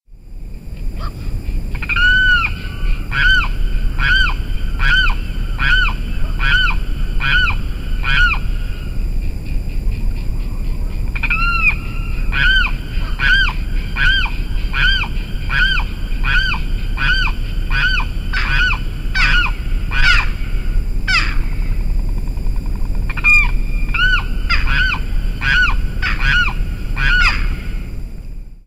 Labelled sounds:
Limpkin (Aramus guarauna)
- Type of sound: song
- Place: Passo do Lontra, Pantanal de Miranda, MS, Brazil
- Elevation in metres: 91